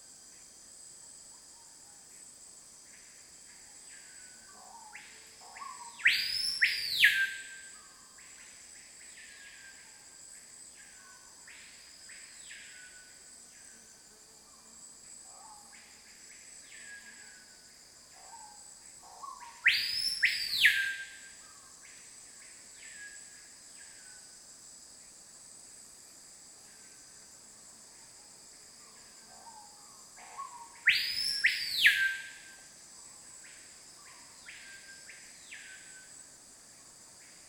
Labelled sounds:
Screaming Piha (Lipaugus vociferans)
- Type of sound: song